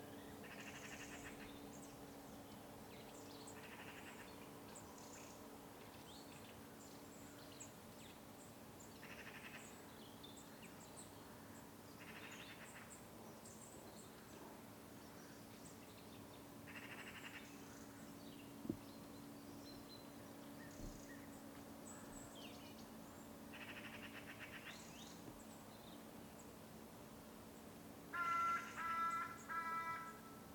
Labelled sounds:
Eurasian Magpie (Pica pica)
- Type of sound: call
- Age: adult
- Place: Arrondissement de Mortagne-au-Perche (near Rémalard-en-Perche), Orne, Normandie, France
- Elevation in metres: 190
- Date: 2022-10-07 11:29